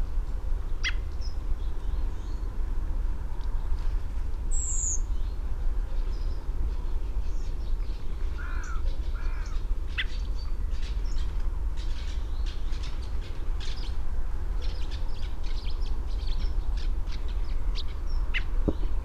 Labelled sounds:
Redwing (Turdus iliacus)